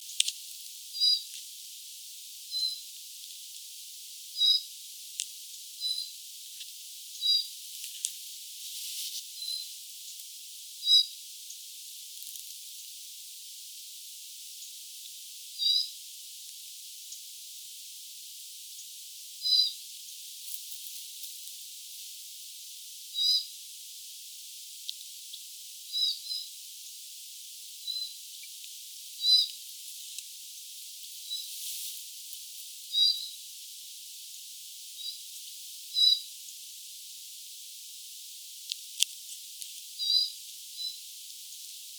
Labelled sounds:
Brown-backed Solitaire (Myadestes occidentalis)
- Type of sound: call
- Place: REMM--Road to Santa Barbara, Sonora, MX, Mexico
- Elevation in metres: 900
- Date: 2015-12-18 14:00
- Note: At least 3 individuals calling in area. High pass filter (3000Hz, 48dB rolloff) amplified (29.5dB)